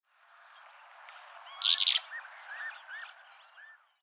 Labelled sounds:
Eurasian Skylark (Alauda arvensis)
- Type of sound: flight call
- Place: Gmina Szreńsk (near Przychód), Mława County, Masovian Voivodeship, Poland
- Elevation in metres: 110
- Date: 2014-03-07 07:30